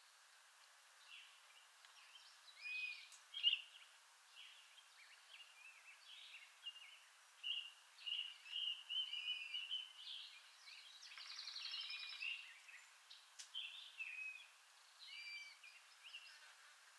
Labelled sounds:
Dusky-capped Flycatcher (Myiarchus tuberculifer)
- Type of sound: call